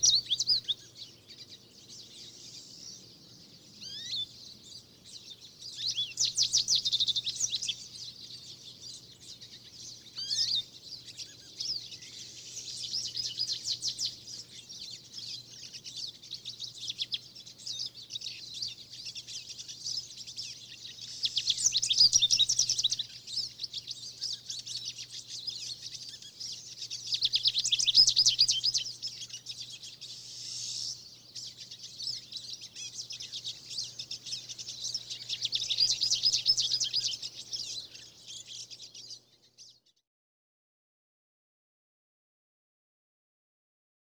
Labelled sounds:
American Goldfinch (Spinus tristis)
- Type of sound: song